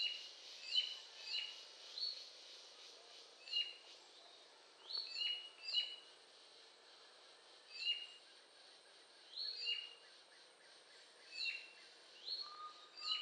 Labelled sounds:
Hauxwell's Thrush (Turdus hauxwelli)
- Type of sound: song